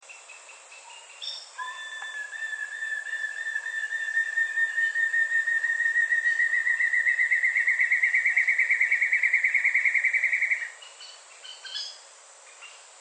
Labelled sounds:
Black-and-yellow Broadbill (Eurylaimus ochromalus)
- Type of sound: song
- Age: adult
- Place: Bukit Tinggi, Pahang, Malaysia
- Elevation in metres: 900
- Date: 2023-08-10 10:30